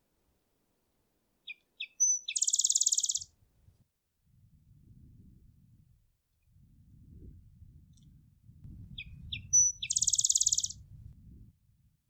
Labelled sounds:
Rufous-winged Sparrow (Peucaea carpalis)